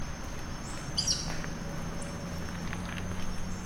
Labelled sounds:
Pale-mandibled Aracari (Pteroglossus erythropygius)
- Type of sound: call
- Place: Reserva Buenaventura (eastern access track), Piñas, El Oro, Ecuador
- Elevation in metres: 750
- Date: 2020-02-12 07:47